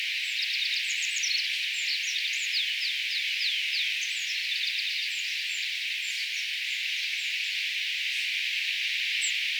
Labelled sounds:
Olive-backed Pipit (Anthus hodgsoni)
- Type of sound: song
- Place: Baikal Ringing Station, Tankhoy, Irkutsk, Russian Federation
- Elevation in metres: 440
- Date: 2018-05-19 07:34